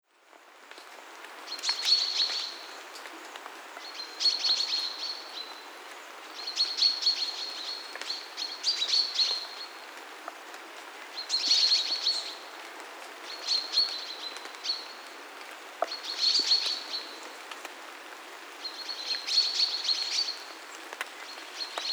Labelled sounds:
Common Chaffinch (Fringilla coelebs)
- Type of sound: alarm call
- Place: Naturpark Stromberg-Heuchelberg, Baden-Württemberg, Germany
- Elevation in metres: 300
- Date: 2014-11-16
- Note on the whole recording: Intense alarm, reason unknown. Mixed forest, late morning, rain